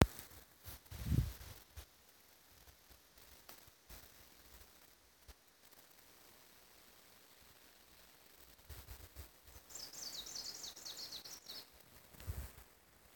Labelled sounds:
Greenish Warbler (Phylloscopus trochiloides)
- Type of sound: song
- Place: Björnåsen, Bjåstabodarna, Bergsjö, Nordanstig, Gävleborgs län, Sweden
- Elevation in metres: 180
- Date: 2019-07-03 12:30